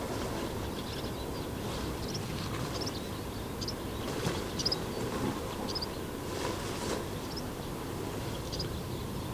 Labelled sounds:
European Serin (Serinus serinus)
- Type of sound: flight call
- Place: Grenå, Norddjurs Municipality, Central Denmark Region, Denmark
- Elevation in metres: 0
- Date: 2019-10-30 11:30